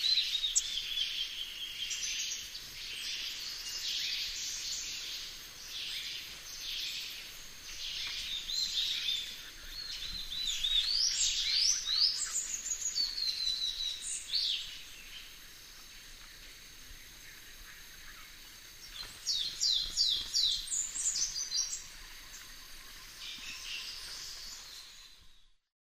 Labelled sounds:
White-eyed Slaty Flycatcher (Melaenornis fischeri)
- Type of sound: song